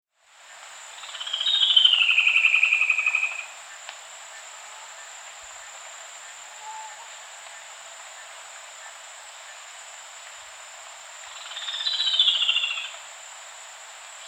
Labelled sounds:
Point-tailed Palmcreeper (Berlepschia rikeri)